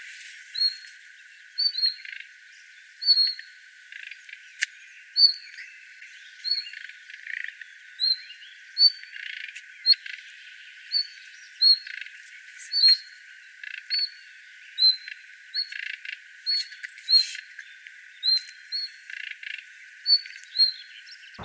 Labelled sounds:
Thrush Nightingale (Luscinia luscinia)
- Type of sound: alarm call